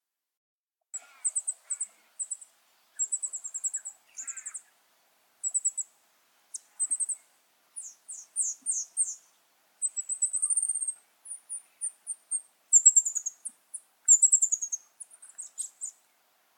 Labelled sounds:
Striated Grasswren (Amytornis striatus)
- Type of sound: song
- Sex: male
- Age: adult
- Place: Billiat Conservation Park, District Council of Karoonda East Murray, South Australia, Australia
- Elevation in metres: 80
- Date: 2022-11-05 07:40
- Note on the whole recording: High pass filter applied 250Hrz to 12db Amplification: -3db Variation of calls by the same birds as documented previously in: XC759780 XC759779 XC759755 XC759911 At 0:18 a black-faced cuckoo shrike calls. From 01:24 onwards a melodious song of shy heathwren is heard softly in the background